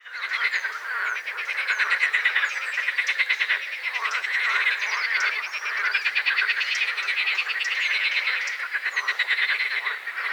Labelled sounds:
Eurasian Penduline Tit (Remiz pendulinus)
- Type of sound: call
- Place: Les Cabannes, Tarn, Occitanie, France
- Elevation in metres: 190
- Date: 2018-04-14 18:30
- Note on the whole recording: High-pass filtered (5000Hz, 6dB)